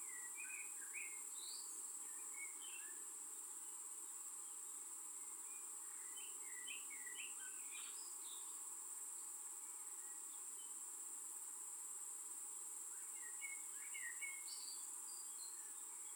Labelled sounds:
Common Blackbird (Turdus merula)
- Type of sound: song